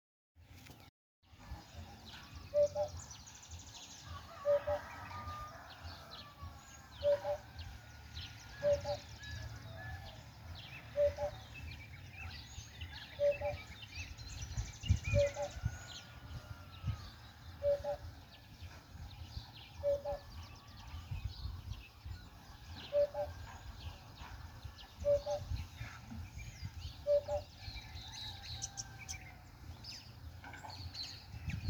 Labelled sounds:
African Hoopoe (Upupa africana)
- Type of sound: call
- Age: adult
- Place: kikatiti, Meru, Arusha Region, Tanzania
- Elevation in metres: 1100
- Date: 2020-11-11 16:30
- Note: it was calling on marula tree